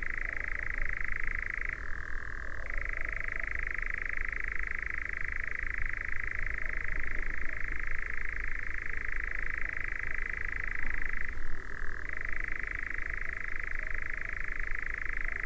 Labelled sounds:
European Nightjar (Caprimulgus europaeus)
- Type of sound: song